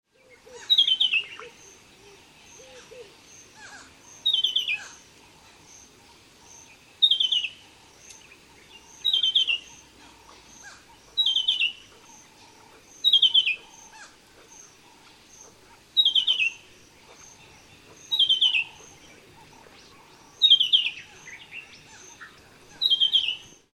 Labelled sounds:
White-browed Scrub Robin (Cercotrichas leucophrys)
- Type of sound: song
- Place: Gobabis, Namibia
- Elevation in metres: 1100
- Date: 2006-02-01